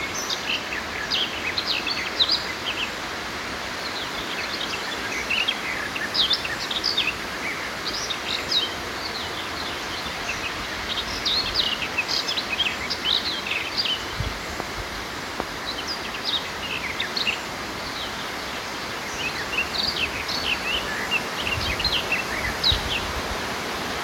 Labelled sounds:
Garden Warbler (Sylvia borin)
- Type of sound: song